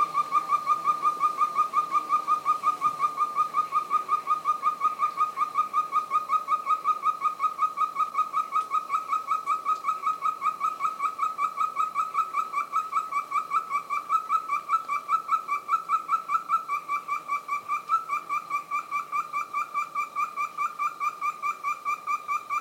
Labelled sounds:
Schwartz's Antthrush (Chamaeza turdina)
- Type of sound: song